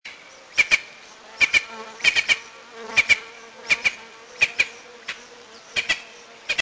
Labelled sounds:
Red-necked Spurfowl (Pternistis afer)
- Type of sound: call
- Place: Bare, south of Kibungo, Rwanda
- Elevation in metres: 1400
- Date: 2010-06-27 13:00